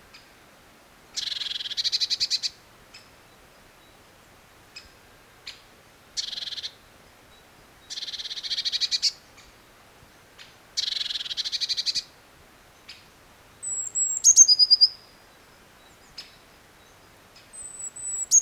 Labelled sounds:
Eurasian Blue Tit (Cyanistes caeruleus)